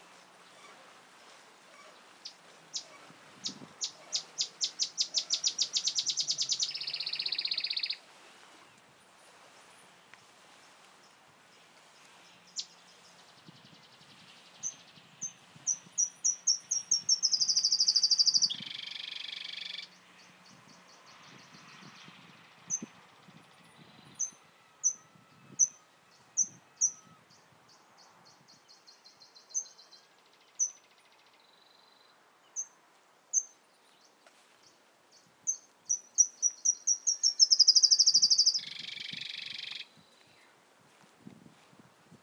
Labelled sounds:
Knysna Warbler (Bradypterus sylvaticus)
- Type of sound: song
- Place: Port Alfred (near Kenton-on-Sea), Western District, Eastern Cape, South Africa
- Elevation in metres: 10
- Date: 2015-12-26 16:30